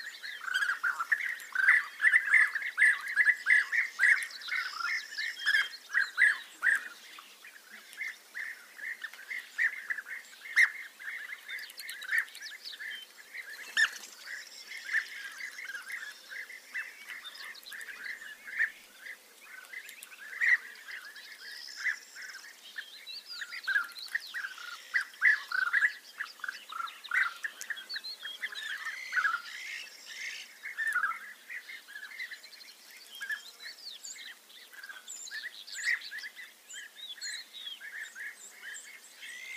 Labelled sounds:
European Bee-eater (Merops apiaster)